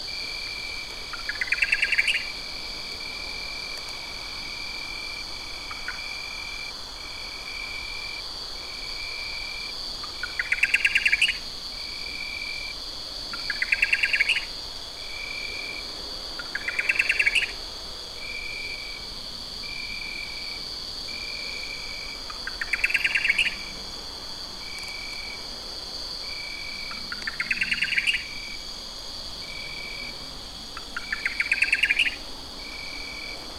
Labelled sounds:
Buff-collared Nightjar (Antrostomus ridgwayi)